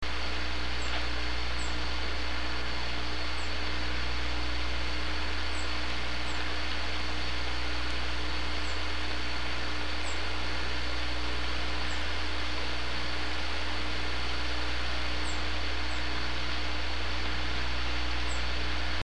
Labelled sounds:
Blue Dacnis (Dacnis cayana)
- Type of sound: call
- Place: Praia do Gamela, Sirinhaém, Pernambuco, Brazil
- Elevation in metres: 0
- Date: 2003-07-06 09:00